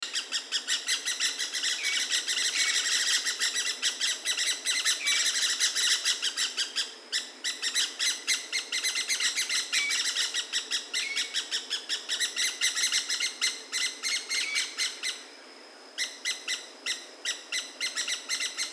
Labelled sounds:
Pearly Parakeet (Pyrrhura lepida)
- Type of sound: call, song
- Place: Floresta Ombrófila de Transição, Mata da Água Fria, Guaraí, Tocantins, Brazil
- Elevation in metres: 280
- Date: 2014-03-14 07:00